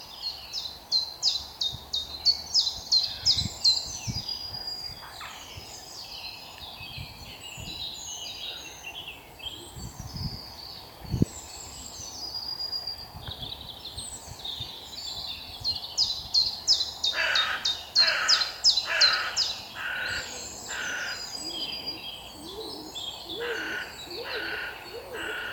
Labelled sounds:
Common Chiffchaff (Phylloscopus collybita)
- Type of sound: song
- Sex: male
- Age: adult
- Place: Vordenstein (near Schoten), Antwerpen, Vlaams Gewest, Belgium
- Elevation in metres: 10
- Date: 2019-04-07